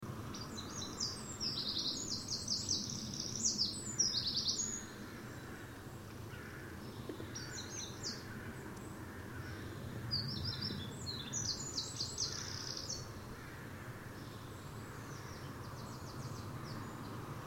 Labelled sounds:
Eurasian Wren (Troglodytes troglodytes)
- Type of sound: song
- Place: Saint-Albin-de-Vaulserre, Isère, Auvergne-Rhône-Alpes, France
- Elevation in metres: 320
- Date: 2019-01-01 08:30